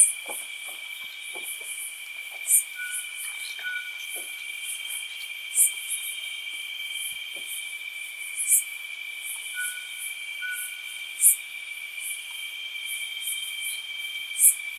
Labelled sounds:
Mountain Scops Owl (Otus spilocephalus)
- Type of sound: song